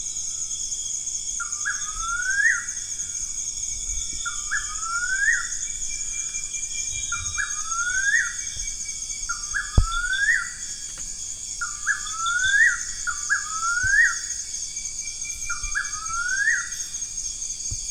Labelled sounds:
Silky-tailed Nightjar (Antrostomus sericocaudatus)
- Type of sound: song
- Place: Manu Wildlife Centre, Madre de Dios, Peru
- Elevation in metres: 350
- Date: 2006-08-05 20:00
- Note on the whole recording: Habitat: Terra Firme. Weather: Clear. Perch height: 5m. Distance to observer: 12m. Id-ed by: Voice. Sex of main vocalizer: ?. Number vocalizing: 1